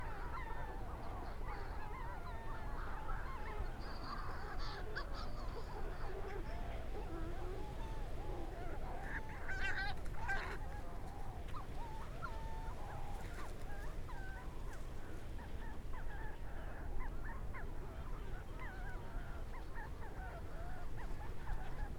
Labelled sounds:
Manx Shearwater (Puffinus puffinus)
- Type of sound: call, flight call
- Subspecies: puffinus
- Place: Marloes and St. Brides, Pembrokeshire, Wales, United Kingdom
- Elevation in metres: 20
- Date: 2016-05-17 22:55
- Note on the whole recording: Storm petrel calls ... not filtered ... parabolic ... windy